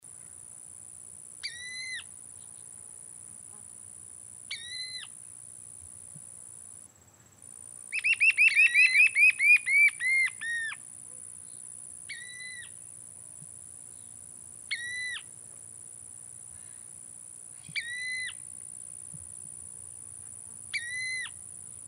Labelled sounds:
Narrow-billed Woodcreeper (Lepidocolaptes angustirostris)
- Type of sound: call, song
- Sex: female, male
- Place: Ferreira Gomes, Amapá, Brazil
- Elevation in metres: 70
- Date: 2017-06-23 09:30